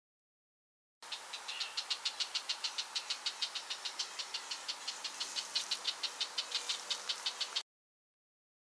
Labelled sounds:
Red-backed Shrike (Lanius collurio)
- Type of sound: call
- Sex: female, male
- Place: Żerniki landing - Airport Biernat (near Gądki), Poznański, Wielkopolskie, Poland
- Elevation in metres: 70
- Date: 2020-07-10 18:30